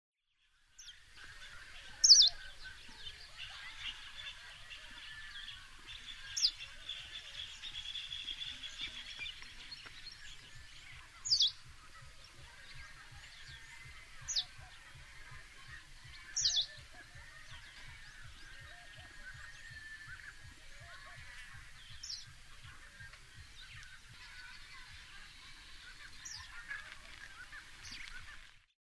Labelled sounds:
White-rumped Seedeater (Crithagra leucopygia)
- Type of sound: call
- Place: Sapeliga, White Volta, Upper East, Ghana
- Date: 2022-03-14 10:00